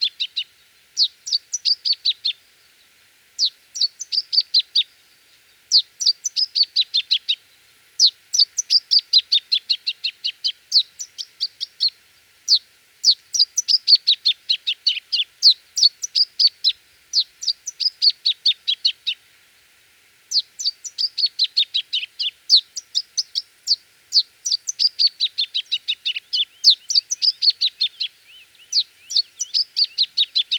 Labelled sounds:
Masked Yellowthroat (Geothlypis aequinoctialis)
- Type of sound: song